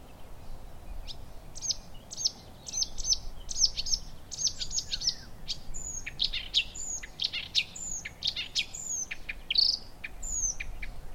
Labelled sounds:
Marsh Warbler (Acrocephalus palustris)